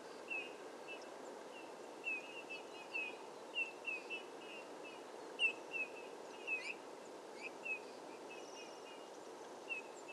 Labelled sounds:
Eurasian Bullfinch (Pyrrhula pyrrhula)